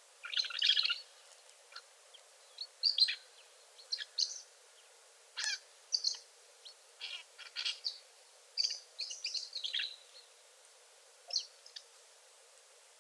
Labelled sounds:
Great Grey Shrike (Lanius excubitor)